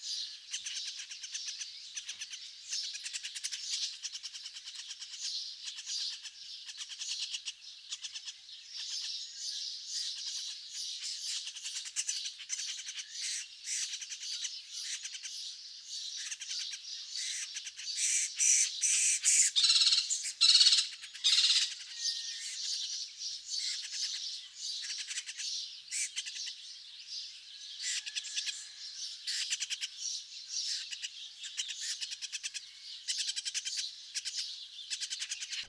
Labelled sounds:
Grey-breasted Woodpecker (Melanerpes hypopolius)